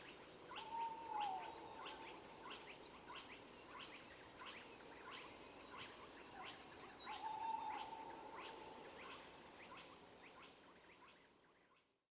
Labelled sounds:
Tawny Owl (Strix aluco)